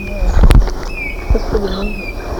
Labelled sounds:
Chestnut-backed Antbird (Poliocrania exsul)
- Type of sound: song
- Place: Carara NP, Puntarenas Prov., Costa Rica
- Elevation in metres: 260
- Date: 1996-03-04
- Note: Three note song